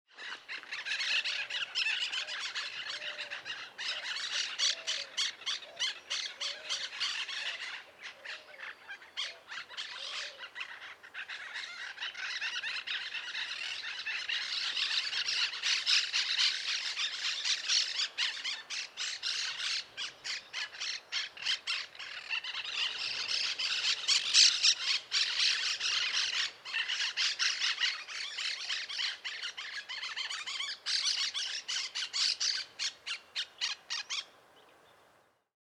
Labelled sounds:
Monk Parakeet (Myiopsitta monachus)
- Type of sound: call
- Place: San Jose de las Salinas, Córdoba, Argentina
- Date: 2013-10-25 09:00